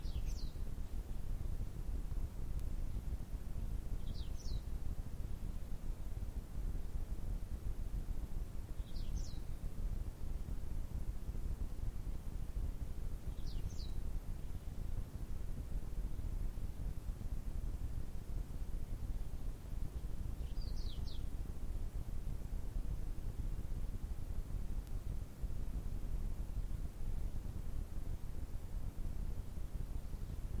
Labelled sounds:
Yellow-fronted Canary (Crithagra mozambica)
- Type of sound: song
- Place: Mfuwe Area, South Luangwa National Park, Zambia
- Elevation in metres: 550
- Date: 2014-07-28 08:30